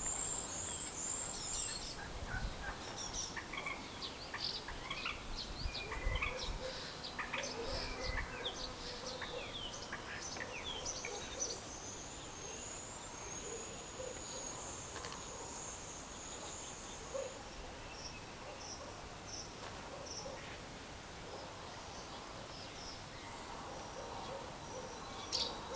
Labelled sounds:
Common Starling (Sturnus vulgaris)